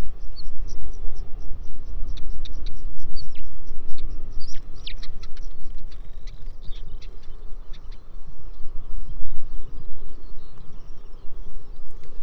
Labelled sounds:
Eurasian Tree Sparrow (Passer montanus)
- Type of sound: call, flight call
- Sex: male
- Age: adult
- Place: Tory Island, County Donegal, County Donegal, Ireland
- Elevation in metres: 10
- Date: 2023-06-17 09:00